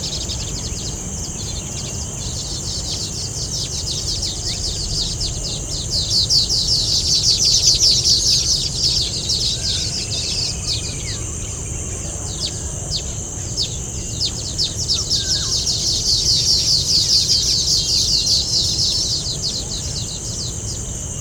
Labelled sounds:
Baya Weaver (Ploceus philippinus)
- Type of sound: song
- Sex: male
- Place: Singapore
- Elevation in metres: 0
- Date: 2021-05-01 08:30
- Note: Flock of nesting birds